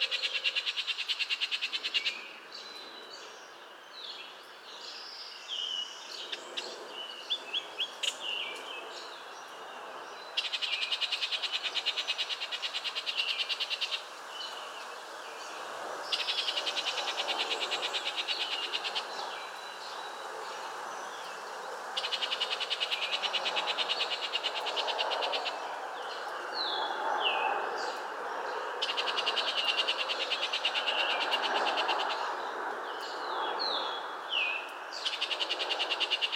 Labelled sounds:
Black-backed Oriole (Icterus abeillei)
- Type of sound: call